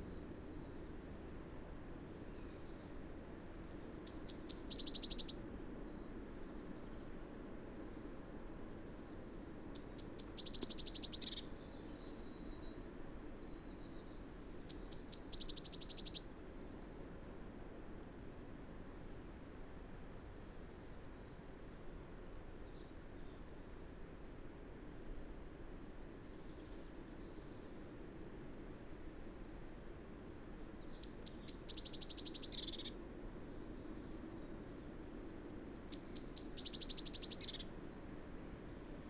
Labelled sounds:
Eurasian Blue Tit (Cyanistes caeruleus)
- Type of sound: call